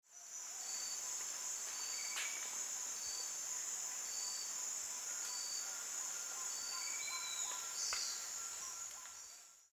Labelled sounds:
Zimmer's Tody-Tyrant (Hemitriccus minimus)
- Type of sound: song
- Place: Brazil Tupana lodge, Amazonas, Brazil
- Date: 2009-07-12